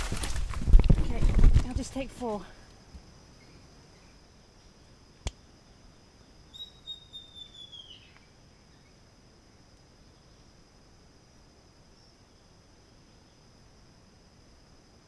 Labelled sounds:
Southern Chestnut-tailed Antbird (Sciaphylax hemimelaena)
- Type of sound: ? song
- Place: Peru
- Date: 2009-07-29